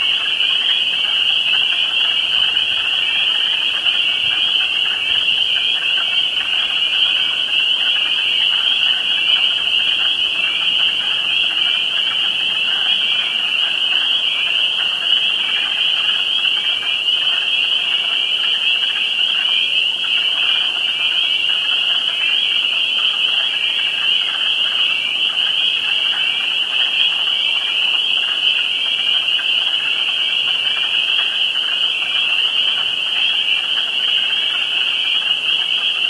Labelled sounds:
Wood Frog (Boreorana sylvatica)
- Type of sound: advertisement call